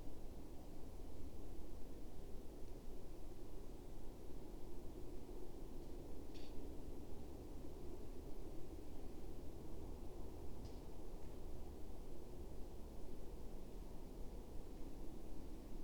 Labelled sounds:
Great Grey Owl (Strix nebulosa)
- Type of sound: song